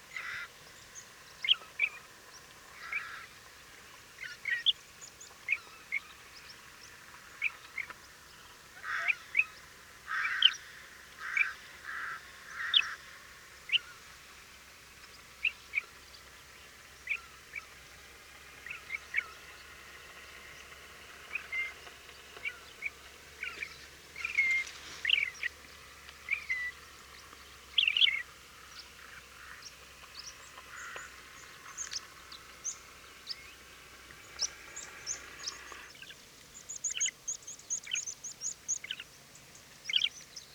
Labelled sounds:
Iberian Grey Shrike (Lanius meridionalis)